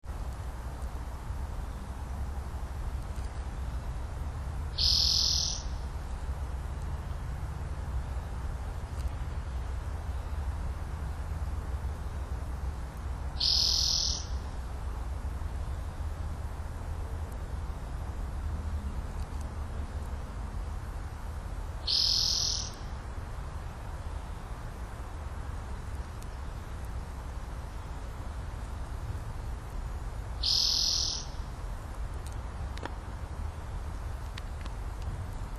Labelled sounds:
Spotted Towhee (Pipilo maculatus)
- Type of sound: song
- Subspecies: oregonus
- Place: Mount Douglas Park, Victoria, British Columbia, Canada
- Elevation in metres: 50
- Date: 2011-03-03 08:20